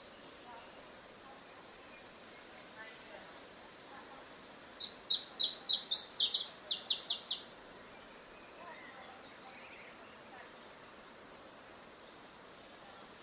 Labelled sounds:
Iberian Chiffchaff (Phylloscopus ibericus)
- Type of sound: song